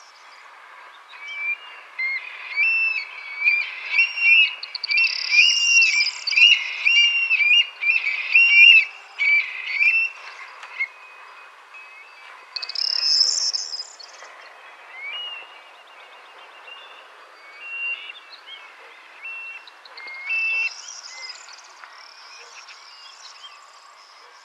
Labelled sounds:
Eurasian Stone-curlew (Burhinus oedicnemus)
- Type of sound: song
- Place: Bezouce, Gard, Occitanie, France
- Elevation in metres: 70
- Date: 2017-04-10 20:00